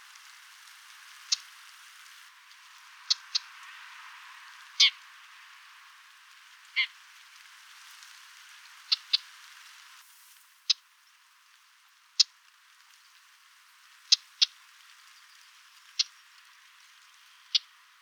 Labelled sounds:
Red-backed Shrike (Lanius collurio)
- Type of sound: call